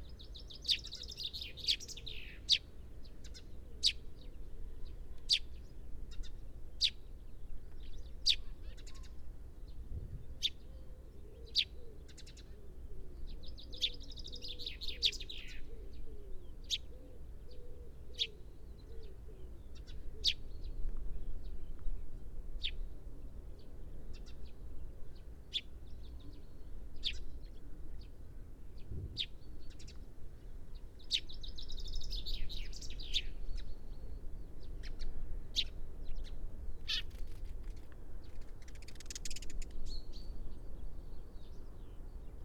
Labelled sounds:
Eurasian Tree Sparrow (Passer montanus)
- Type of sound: call